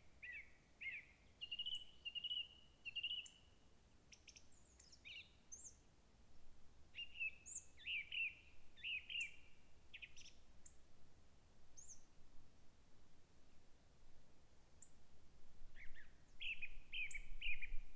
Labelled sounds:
Song Thrush (Turdus philomelos)
- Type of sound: song